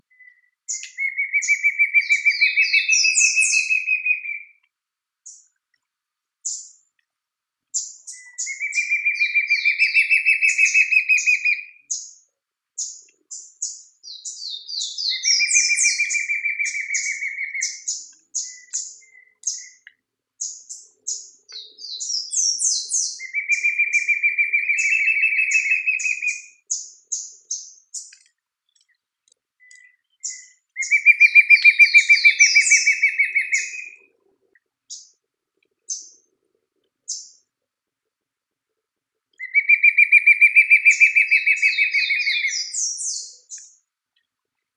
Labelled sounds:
Western Fire-eye (Pyriglena maura)
- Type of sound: song
- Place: ribeirão chiqueirão, Rosário Oeste, Mato Grosso, Brazil
- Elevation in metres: 220
- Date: 2013-07-04 06:30